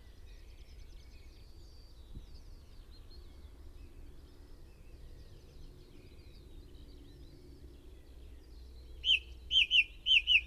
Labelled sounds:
Song Thrush (Turdus philomelos)
- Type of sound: song